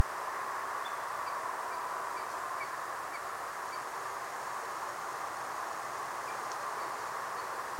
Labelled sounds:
Little Grebe (Tachybaptus ruficollis)
- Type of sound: flight call
- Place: Maarn, Utrechtse Heuvelrug, Utrecht, Netherlands
- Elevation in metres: 10
- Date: 2018-04-23 23:30
- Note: Recorder runs all night in backgarden to record nocturnal migrants